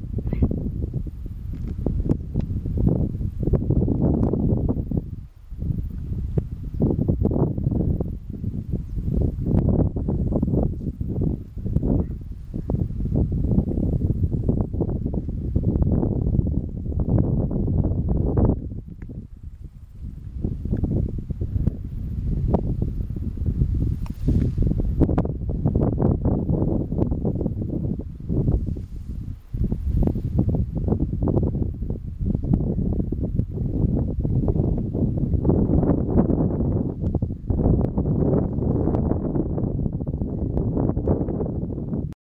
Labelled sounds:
Grey Heron (Ardea cinerea)
- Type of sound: flight call